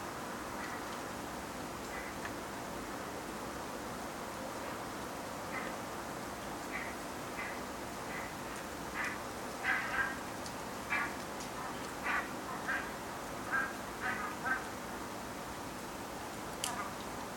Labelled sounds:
Barnacle Goose (Branta leucopsis)
- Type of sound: nocturnal flight call
- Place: Dunkerque, Nord, Hauts-de-France, France
- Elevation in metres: 10
- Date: 2020-09-01 04:35